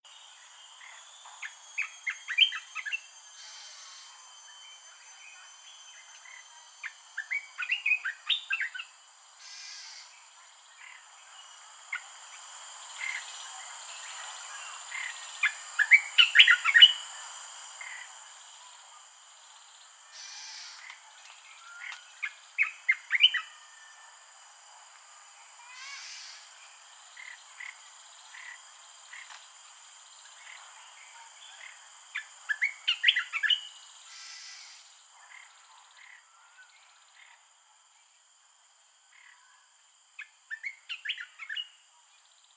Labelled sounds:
Olive-winged Bulbul (Pycnonotus plumosus)
- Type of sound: song
- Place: Labrador Park, Singapore
- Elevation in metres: 40
- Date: 2020-03-29 11:31